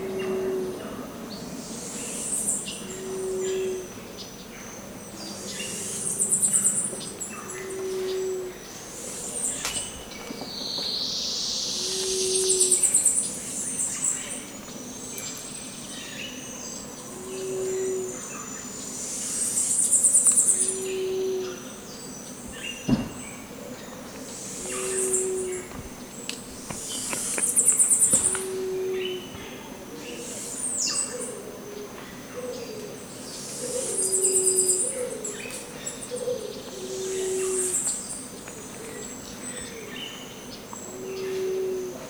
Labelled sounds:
Key West Quail-Dove (Geotrygon chrysia)
- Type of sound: song